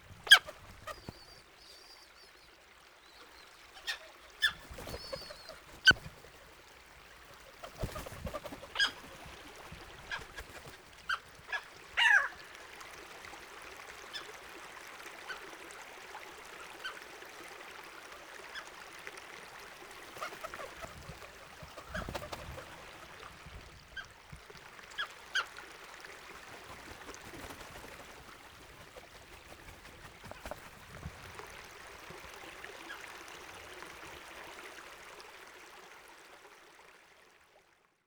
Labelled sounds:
Parasitic Jaeger (Stercorarius parasiticus)
- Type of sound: alarm call